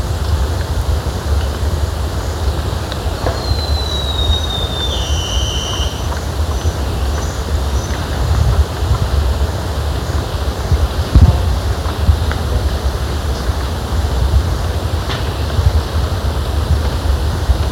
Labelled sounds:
Sharpbill (Oxyruncus cristatus)
- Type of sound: song